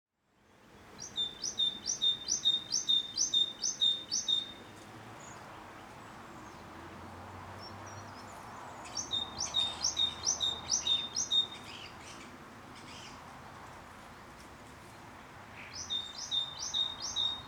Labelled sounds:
Great Tit (Parus major)
- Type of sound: song
- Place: L'âne qui vole (near Cordes-sur-Ciel), Tarn, Occitanie, France
- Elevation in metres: 180
- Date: 2023-03-04 10:55